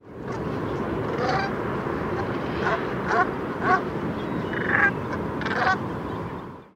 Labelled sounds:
Brant Goose (Branta bernicla)
- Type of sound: call, flight call
- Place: Dublin, Dublin City, County Dublin, Ireland
- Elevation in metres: 0
- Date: 2021-12-31 11:00